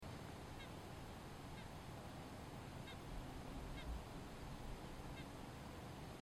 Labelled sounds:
White-fronted Chat (Epthianura albifrons)
- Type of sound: call
- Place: Werribee Treatment Plant, Victoria, Australia
- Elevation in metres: 0
- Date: 2015-06-14 11:00
- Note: A bird calling from a saltmarsh